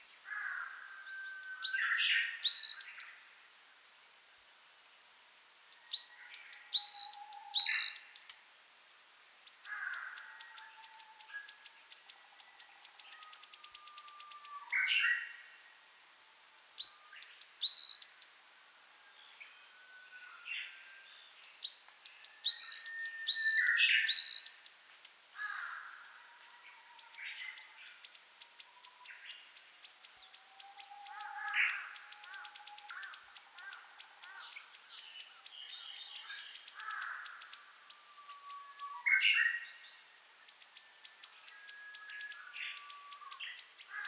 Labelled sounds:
Varied Tit (Sittiparus varius)
- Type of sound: song
- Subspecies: amamii
- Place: Kunigami, Kunigami-gun, Okinawa, Japan
- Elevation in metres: 200
- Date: 2017-03-19 14:00